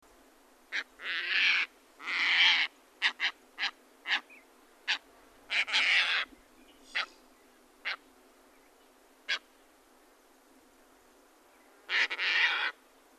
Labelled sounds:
Caspian Tern (Hydroprogne caspia)
- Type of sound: flight call
- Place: Port Gawler, SA, Australia
- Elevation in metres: 5
- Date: 2009-10-30
- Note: One bird chasing another